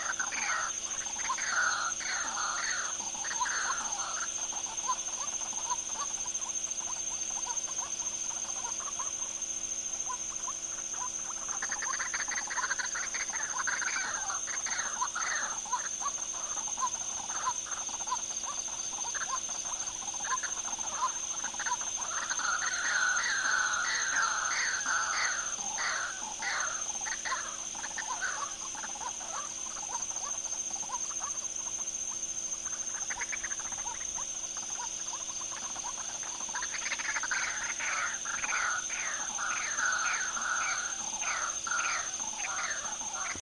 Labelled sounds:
White-breasted Waterhen (Amaurornis phoenicurus)
- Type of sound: song